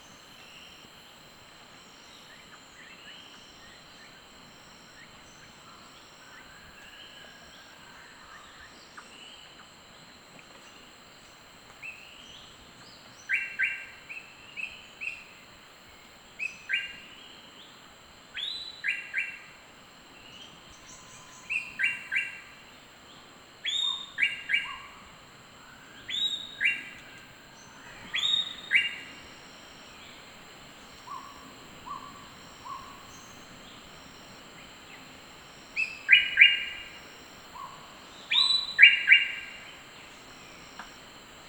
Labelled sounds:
Greater Racket-tailed Drongo (Dicrurus paradiseus)
- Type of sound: song